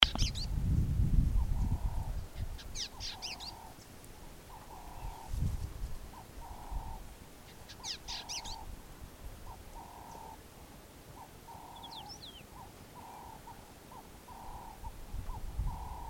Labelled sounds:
Village Indigobird (Vidua chalybeata)
- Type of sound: song
- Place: Mfuwe Area, South Luangwa National Park, Zambia
- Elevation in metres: 550
- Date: 2014-07-26 14:00